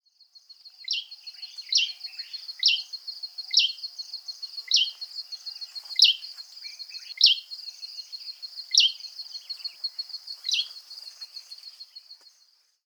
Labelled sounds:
Singing Cisticola (Cisticola cantans)
- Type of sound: song
- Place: Tujereng Woodland, Gambia
- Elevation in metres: 20
- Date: 2018-10-19 10:11